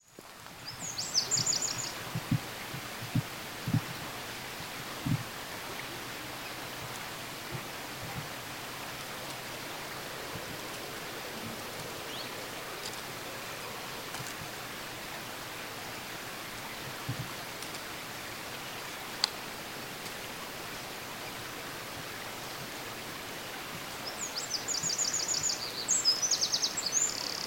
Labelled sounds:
Eurasian Wren (Troglodytes troglodytes)
- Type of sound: song
- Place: Alvega e Concavada (near Concavada), Abrantes, Santarém, Portugal
- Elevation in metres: 60
- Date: 2021-01-16 17:00